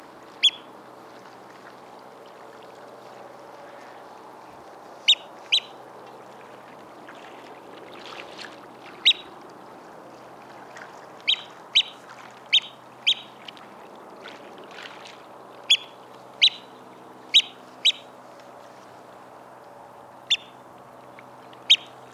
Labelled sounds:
Eurasian Oystercatcher (Haematopus ostralegus)
- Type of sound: call
- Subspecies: osculans
- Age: adult
- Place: Kasai Rinkai Park, Japan
- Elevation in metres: 10
- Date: 2023-12-27 12:00